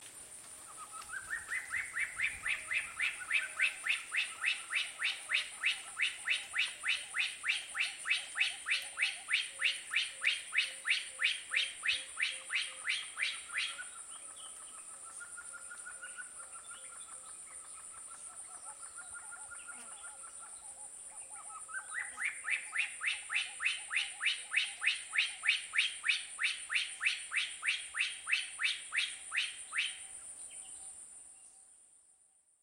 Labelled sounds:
Stone Partridge (Ptilopachus petrosus)
- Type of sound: song
- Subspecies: petrosus
- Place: Foret classée des Deux Balé, Burkina Faso
- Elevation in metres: 260
- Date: 2017-10-20 10:00